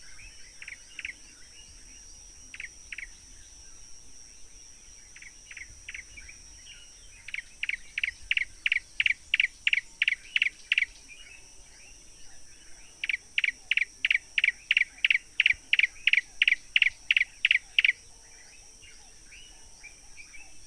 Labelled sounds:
Yellow-breasted Apalis (Apalis flavida)
- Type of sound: song
- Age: adult
- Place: Nyabushozi (near Village), Kiruhura, Western Region, Uganda
- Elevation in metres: 1300
- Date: 2005-11-17 08:30
- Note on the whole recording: One second was cut out at 50 seconds. Wooded savannah, no exact coordinates